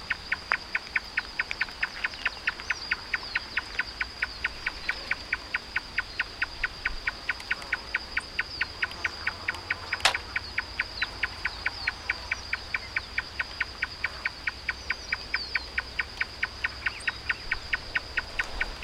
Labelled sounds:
Marsh Tapaculo (Scytalopus iraiensis)
- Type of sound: song